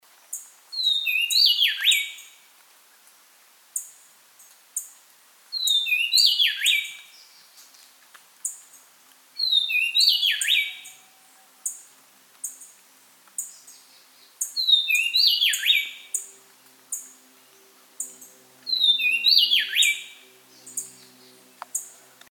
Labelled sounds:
Spot-breasted Wren (Pheugopedius maculipectus)
- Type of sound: song
- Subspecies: maculipectus
- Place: Reserva de la Biosfera de Los Tuxtlas, Veracruz, Mexico
- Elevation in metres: 1160
- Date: 2009-03-19 10:14